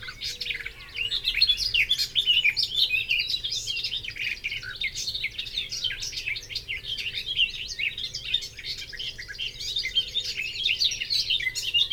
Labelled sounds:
Garden Warbler (Sylvia borin)
- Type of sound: song
- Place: Ryedale District (near West Lutton), North Yorkshire, England, United Kingdom
- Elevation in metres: 100
- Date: 2018-05-06 04:58
- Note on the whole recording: Garden warbler song soundscape ... not filtered ... open lavaliers clipped to branch ... background noise